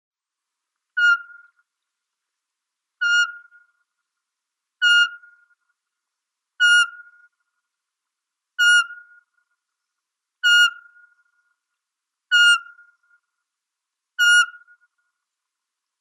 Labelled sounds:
Eurasian Pygmy Owl (Glaucidium passerinum)
- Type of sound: song
- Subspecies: passerinum
- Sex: male
- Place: Gmina Stary Brus (near Kołacze), Powiat włodawski, Lubelskie, Poland
- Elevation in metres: 160
- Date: 2018-01-14 13:00